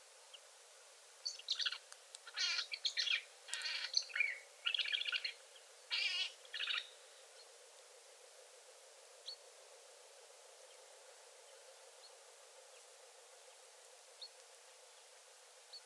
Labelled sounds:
Great Grey Shrike (Lanius excubitor)